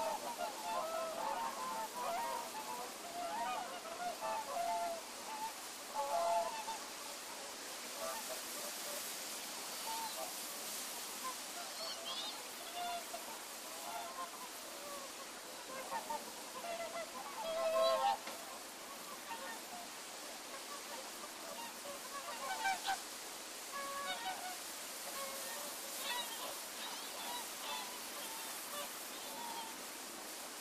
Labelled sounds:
Whooper Swan (Cygnus cygnus)
- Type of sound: call